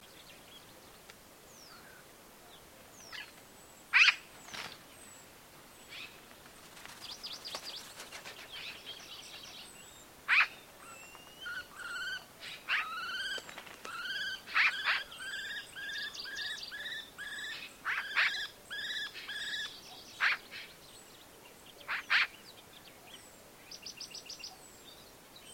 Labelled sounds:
Eurasian Magpie (Pica pica)
- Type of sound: call
- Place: Erdene, Töv, Mongolia
- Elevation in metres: 1600
- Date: 2017-06-02 08:00